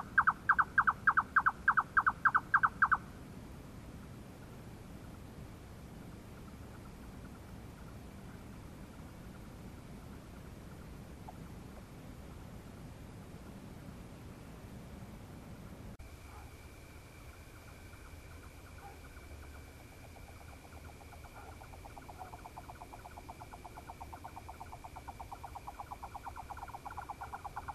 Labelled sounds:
Red-necked Nightjar (Caprimulgus ruficollis)